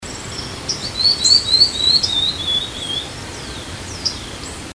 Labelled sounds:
Dusky Leaftosser (Sclerurus obscurior)
- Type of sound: song
- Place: San Cristóbal, Medellin, Antioquia, Colombia
- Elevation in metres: 2350
- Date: 2022-03-03 06:53
- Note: Recorded on audiomoth. Only heard once. Not recognized by BirdNET-analyzer